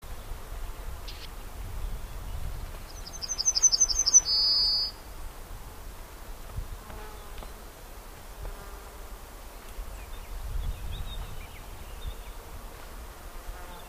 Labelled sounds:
Yellowhammer (Emberiza citrinella)
- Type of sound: song
- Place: Letino, Province of Caserta, Campania, Italy
- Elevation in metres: 1100
- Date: 2013-05-04 11:00